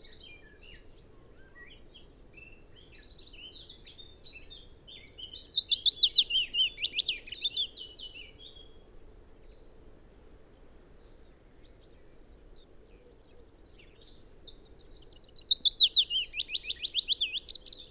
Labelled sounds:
Willow Warbler (Phylloscopus trochilus)
- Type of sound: song